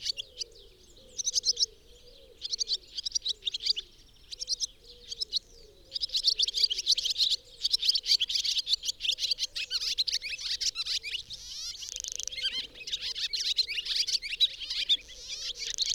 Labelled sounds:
Barn Swallow (Hirundo rustica)